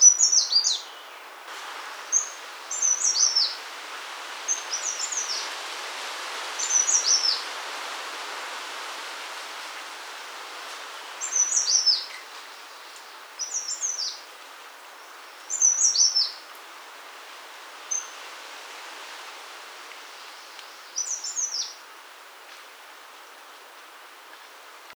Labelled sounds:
Ashy-throated Warbler (Phylloscopus maculipennis)
- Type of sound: song